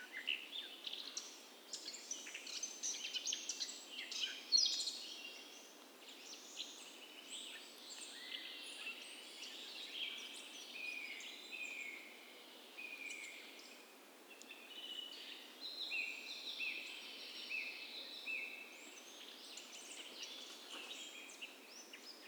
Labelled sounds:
Eurasian Blackcap (Sylvia atricapilla)